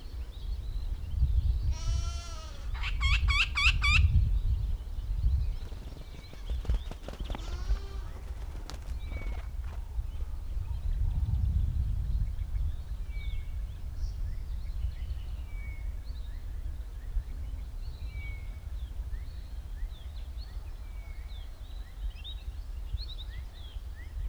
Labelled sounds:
Red-throated Wryneck (Jynx ruficollis)
- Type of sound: song